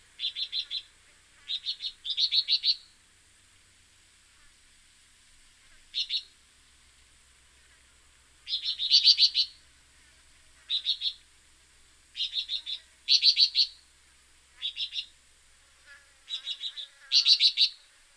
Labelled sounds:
Yellow-billed Shrike (Corvinella corvina)
- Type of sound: call